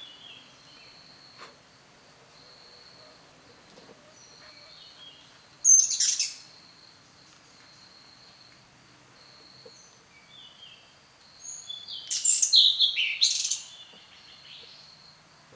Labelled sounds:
Hainan Blue Flycatcher (Cyornis hainanus)
- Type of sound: song